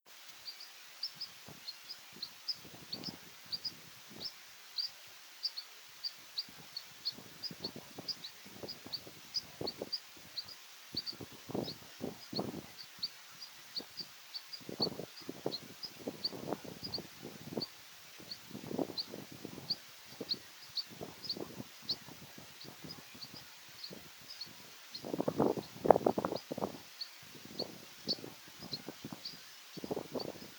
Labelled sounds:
European Pied Flycatcher (Ficedula hypoleuca)
- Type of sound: call
- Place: Bensafrim, Lagos, Faro, Portugal
- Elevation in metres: 160
- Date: 2018-09-06 10:00
- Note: Normalized -3db